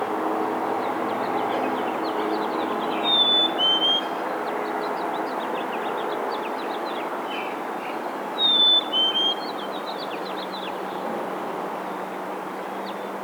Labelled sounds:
Black-capped Chickadee (Poecile atricapillus)
- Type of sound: call
- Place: Arvada, Jefferson County, Colorado, United States
- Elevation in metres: 1700
- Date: 2014-05-10 06:00